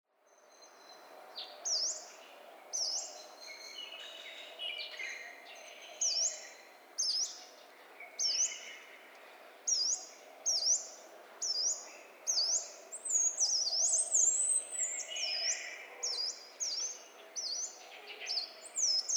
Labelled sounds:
Yellow-browed Warbler (Phylloscopus inornatus)
- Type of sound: call, song
- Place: Tianlin Community, Shanghai, China
- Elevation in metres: 10
- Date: 2022-04-29 05:30